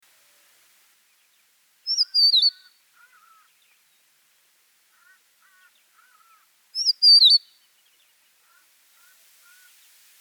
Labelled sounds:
Rufous-naped Lark (Mirafra africana)
- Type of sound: song
- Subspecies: transvaalensis
- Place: Faan Meintjes Nature Reserve (near Klerksdorp), Southern DC, North West, South Africa
- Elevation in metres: 1400
- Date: 2019-10-28 05:35